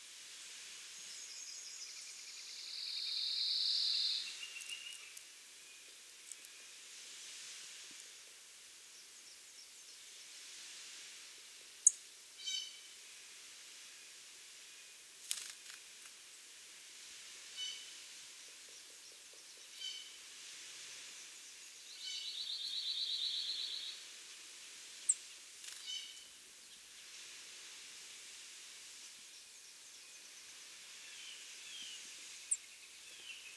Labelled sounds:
Chipping Sparrow (Spizella passerina)
- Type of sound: call